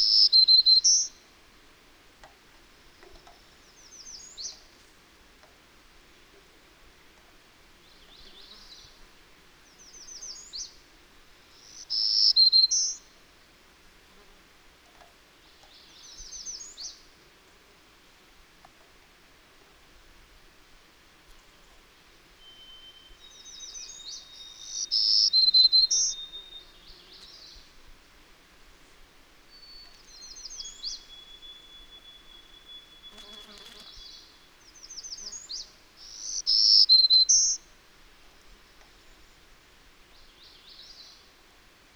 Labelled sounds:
Black-throated Green Warbler (Setophaga virens)
- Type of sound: song